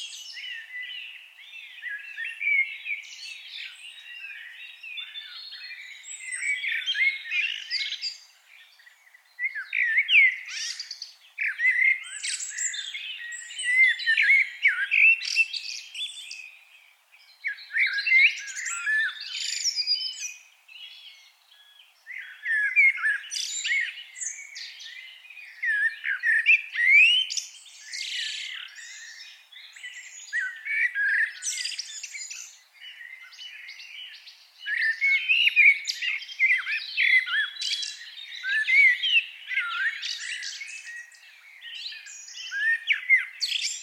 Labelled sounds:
Common Blackbird (Turdus merula)
- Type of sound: song